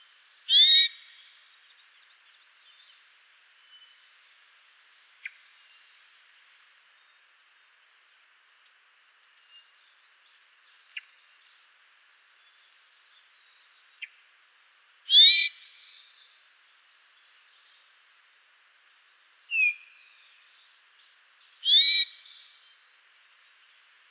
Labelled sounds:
Hermit Thrush (Catharus guttatus)
- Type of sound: call